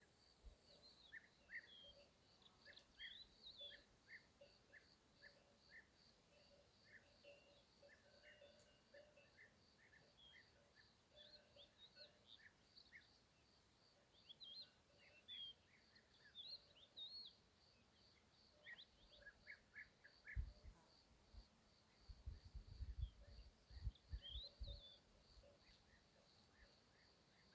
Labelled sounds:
European Bee-eater (Merops apiaster)
- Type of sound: flight call
- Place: Castelsilano, Province of Crotone, Calabria, Italy
- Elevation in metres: 160
- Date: 2022-04-30 17:10